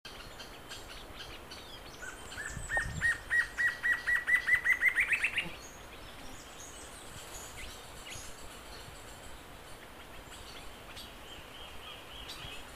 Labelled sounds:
Black-crested Antshrike (Sakesphorus canadensis)
- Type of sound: song
- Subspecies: canadensis
- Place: route de Guatemala, Macouria, French Guiana
- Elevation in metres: 10
- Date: 2009-11-01 10:00